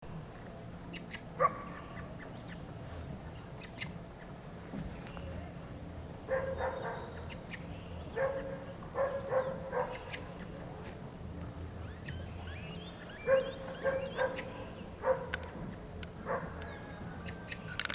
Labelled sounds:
Band-backed Wren (Campylorhynchus zonatus)
- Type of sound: call
- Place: Montaña de Izopo, Francisco Morazán, Honduras
- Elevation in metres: 1600
- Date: 2016-06-18 08:00